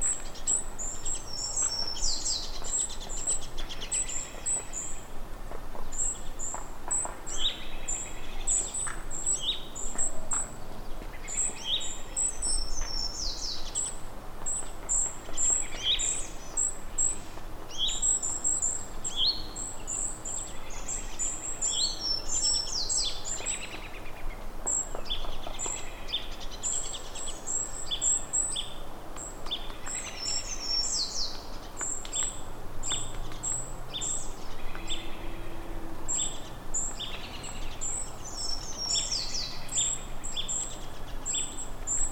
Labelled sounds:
Hutton's Vireo (Vireo huttoni)
- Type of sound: song